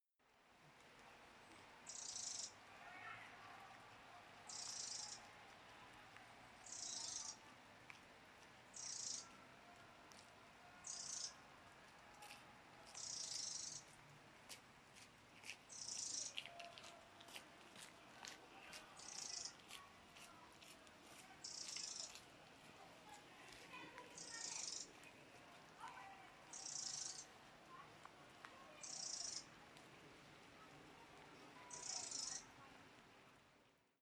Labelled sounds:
Eurasian Wren (Troglodytes troglodytes)
- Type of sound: call
- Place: Great Britain (near Oxford), Oxfordshire, England, United Kingdom
- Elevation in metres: 60
- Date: 2019-10-12 12:30
- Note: Comments: Human voice at 0:03 and 0:24. Steps from 0:12 to 0:22. Recording modifications: None. Habitat (inc. vegetation and level): Botanical garden. Thick shrubs. Bird sitting on the top of a shrub. Behaviour: Bird calling while standing still on a twig. Sex (with ID cues): N/A. Weather and other conditions: Cloudy afternoon. Comments on other birds: N/A